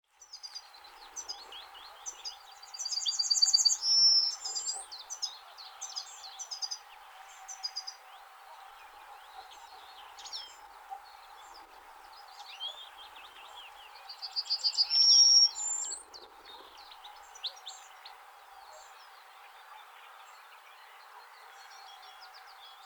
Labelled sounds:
Yellowhammer (Emberiza citrinella)
- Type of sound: song
- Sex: male
- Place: Gmina Jednorożec (near Nakieł), przasnyski, mazowieckie, Poland
- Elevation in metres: 110
- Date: 2016-04-17 07:00